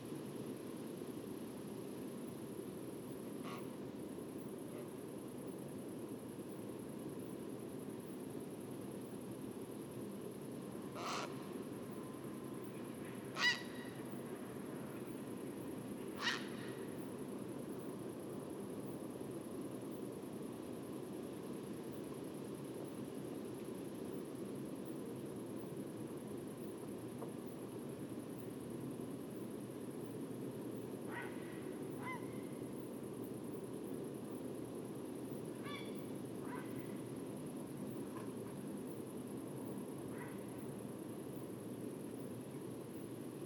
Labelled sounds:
Grey Heron (Ardea cinerea)
- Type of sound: flight call, nocturnal flight call
- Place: Goeree-Overflakkee (near Ooltgensplaat), Goeree-Overflakkee, Zuid-Holland, Netherlands
- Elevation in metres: 0
- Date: 2021-09-08 23:21